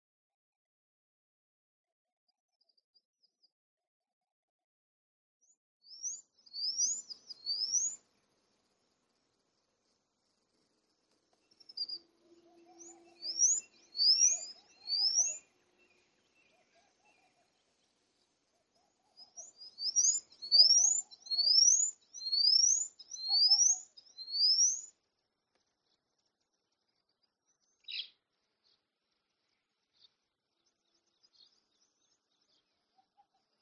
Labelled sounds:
Indian Bush Lark (Mirafra erythroptera)
- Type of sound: call, flight call, song
- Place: Fulgaon, Jalgaon, Maharashtra, India
- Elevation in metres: 220
- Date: 2016-08-17
- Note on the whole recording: Is it LARK